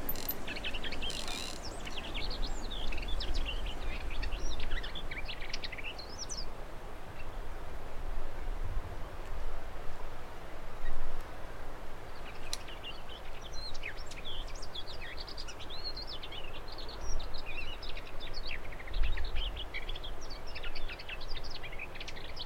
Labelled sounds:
Lesser Whitethroat (Curruca curruca)